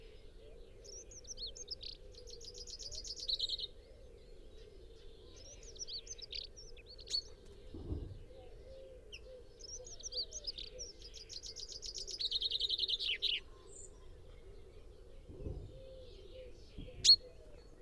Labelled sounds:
Common Chaffinch (Fringilla coelebs)
- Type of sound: song
- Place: Ryedale District (near Helperthorpe), North Yorkshire, England, United Kingdom
- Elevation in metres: 80
- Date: 2017-03-16 05:02